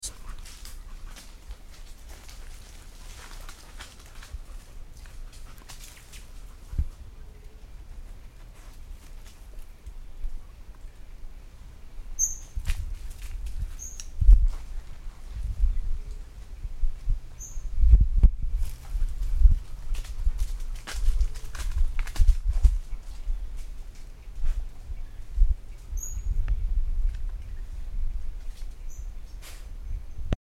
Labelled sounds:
Buff-throated Saltator (Saltator maximus)
- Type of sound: song
- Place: Israelândia, Israelândia, Goiás, Brazil
- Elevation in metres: 420
- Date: 2017-01-28 08:54